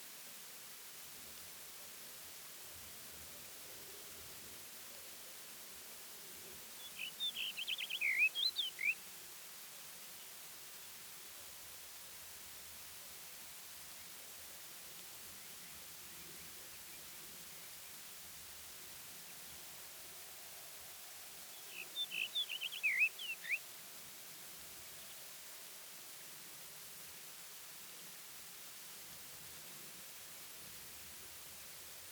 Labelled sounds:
Common Rock Thrush (Monticola saxatilis)